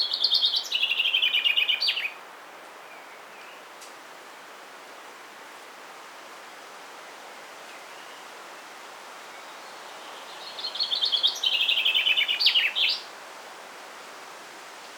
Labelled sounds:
Common Chaffinch (Fringilla coelebs)
- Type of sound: song